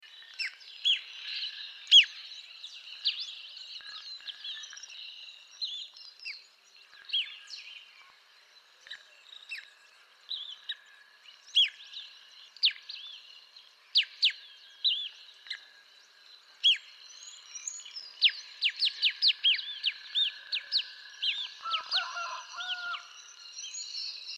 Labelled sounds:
Bolivian Blackbird (Oreopsar bolivianus)
- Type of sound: call
- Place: Reserva Paraba Frente Roja (Armonia), Departamento de Cochabamba, Bolivia
- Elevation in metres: 1500
- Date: 2021-11-21 05:52